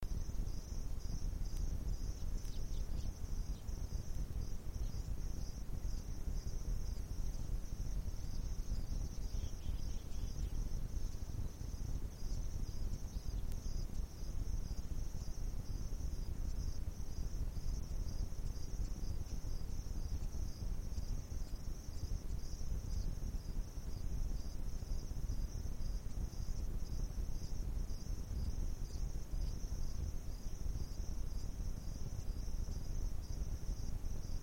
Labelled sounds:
Fawn-breasted Waxbill (Estrilda paludicola)
- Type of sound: call, song
- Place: Lake Victoria Serena Resort, Kyadondo, Mpigi, Central Region, Uganda
- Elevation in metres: 1200
- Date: 2014-06-17 10:30